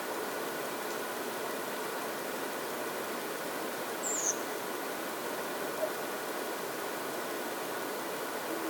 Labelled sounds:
Redwing (Turdus iliacus)
- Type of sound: nocturnal flight call
- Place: Uppsala, Uppsala, Uppsala län, Sweden
- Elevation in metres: 30
- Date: 2022-04-17 00:31
- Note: Nocmig in suburban Uppsala, Sweden